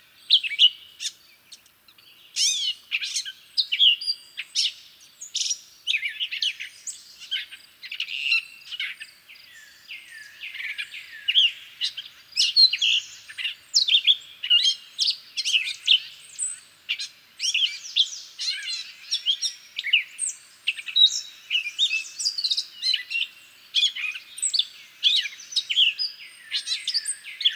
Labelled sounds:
Grey Catbird (Dumetella carolinensis)